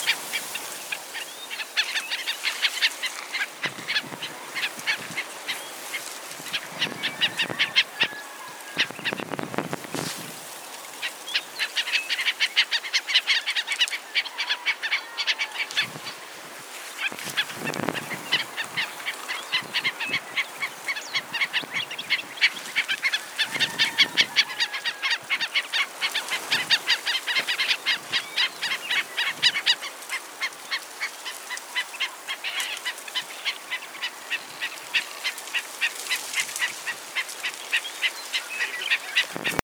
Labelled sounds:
Black-necked Stilt (Himantopus mexicanus)
- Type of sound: call